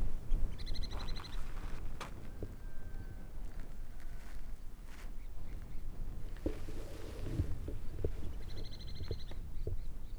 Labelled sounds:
Checkered Woodpecker (Veniliornis mixtus)
- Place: Las Conchas, Cafayate, Salta, Argentina
- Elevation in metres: 1500
- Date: 2022-12-21 17:30